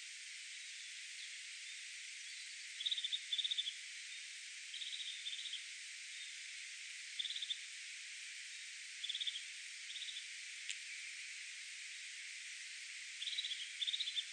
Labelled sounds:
European Crested Tit (Lophophanes cristatus)
- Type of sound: call